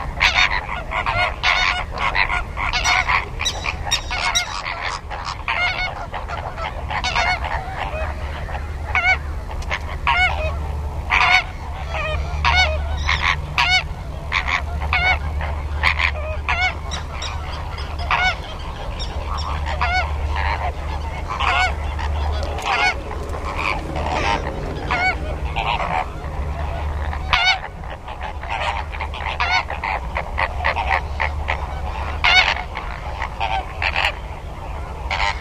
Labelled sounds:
Greater Flamingo (Phoenicopterus roseus)
- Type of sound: call